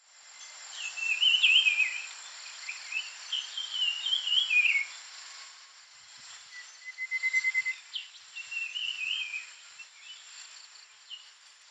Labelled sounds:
Black-browed Fulvetta (Alcippe grotei)
- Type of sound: song
- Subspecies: grotei
- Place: Road 8 (km 81). Na Noi, Bolikhamsai, Laos
- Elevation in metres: 500
- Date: 2023-06-04 08:00